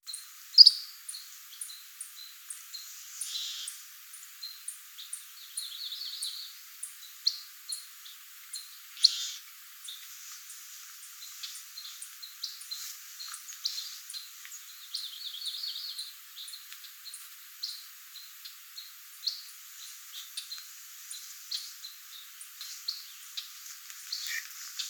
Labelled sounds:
American Dusky Flycatcher (Empidonax oberholseri)
- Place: Idlewild Campground, United States
- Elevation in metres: 1600
- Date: 2021-06-07 8:15